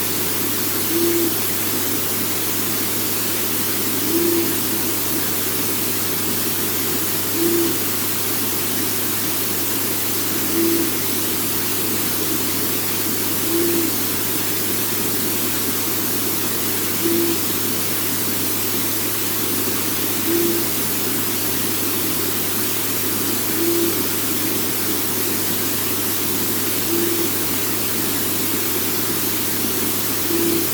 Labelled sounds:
Long-eared Owl (Asio otus)
- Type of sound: song